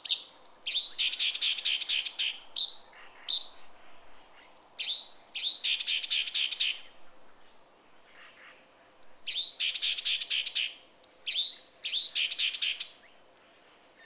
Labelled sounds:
Blyth's Reed Warbler (Acrocephalus dumetorum)